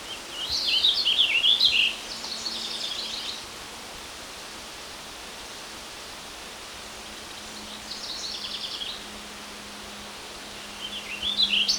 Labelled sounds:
Warbling Vireo (Vireo gilvus)